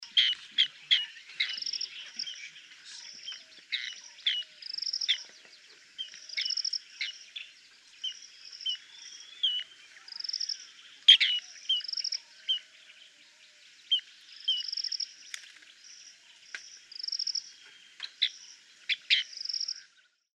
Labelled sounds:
Asian Green Bee-eater (Merops orientalis)
- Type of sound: call
- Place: Yala National Park, Sri Lanka
- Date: 2016-03-26 7:00